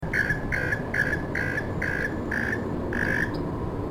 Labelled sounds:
Western Swamphen (Porphyrio porphyrio)
- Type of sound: call
- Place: Delta del Llobregat, Barcelona, Spain
- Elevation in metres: 0
- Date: 2018-08-12 09:45
- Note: This call came from a dense reed bed in a wetland